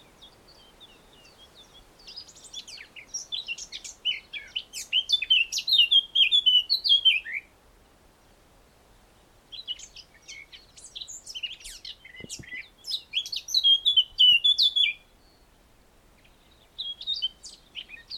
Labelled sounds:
Eurasian Blackcap (Sylvia atricapilla)
- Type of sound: song